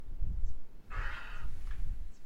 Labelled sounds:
Little Egret (Egretta garzetta)
- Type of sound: flight call
- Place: Vila Franca de Xira, Vila Franca de Xira, Lisbon, Portugal
- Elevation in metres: 0
- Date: 2020-03-04 11:00